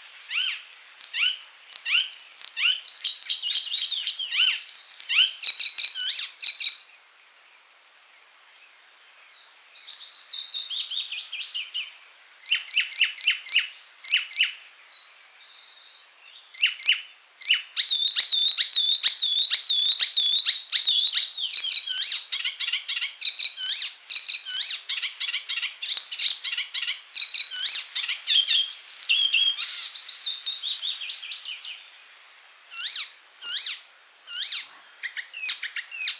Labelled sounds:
Icterine Warbler (Hippolais icterina)